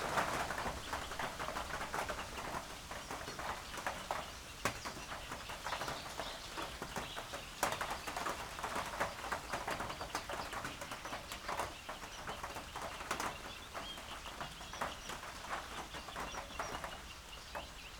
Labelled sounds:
Cetti's Warbler (Cettia cetti)
- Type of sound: song